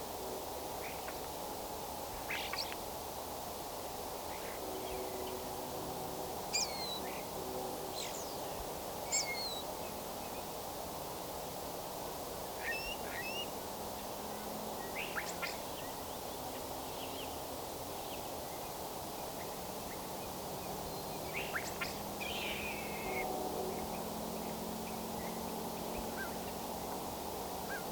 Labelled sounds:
Common Starling (Sturnus vulgaris)
- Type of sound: song